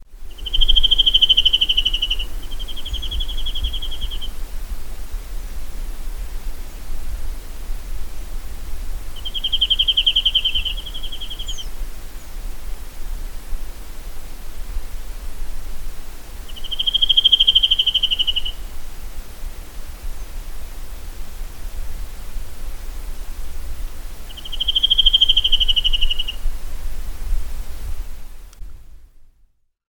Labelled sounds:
White-browed Treecreeper (Climacteris affinis)
- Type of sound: call
- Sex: female, male
- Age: adult
- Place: Gluepot, South Australia, Australia
- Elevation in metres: 70
- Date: 2021-07-10 14:00
- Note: Tow adult birds were observed foraging on vertical trunks of old growth she-oak in dry woodland that has been affected by drought. Birds foraged actively while calling